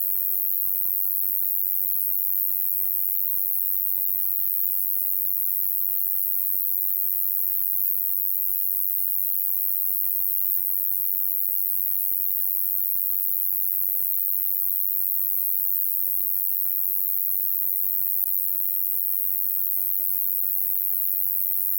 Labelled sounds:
Large Conehead (Ruspolia nitidula)
- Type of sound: calling song